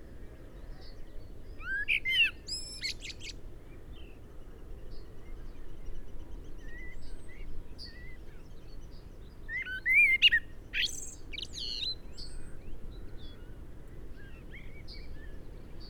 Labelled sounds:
Common Blackbird (Turdus merula)
- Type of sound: song